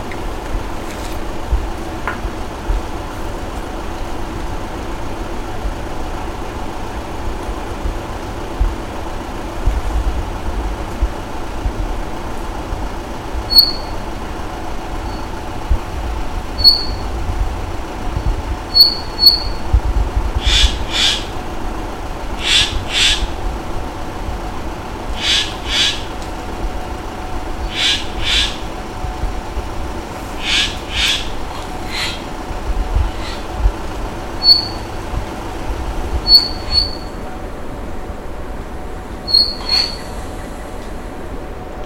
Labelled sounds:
Black-collared Jay (Cyanolyca armillata)
- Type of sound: song